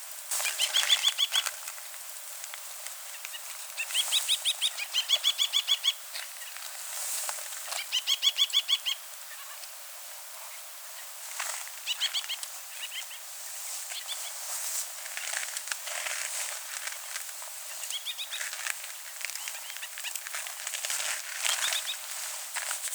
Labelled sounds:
Himalayan White-browed Rosefinch (Carpodacus thura)
- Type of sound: call
- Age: adult
- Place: Sela pass area, Arrunachal Pradesh, India
- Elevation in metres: 4000
- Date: 2024-02-16 06:30
- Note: calls of a small group of birds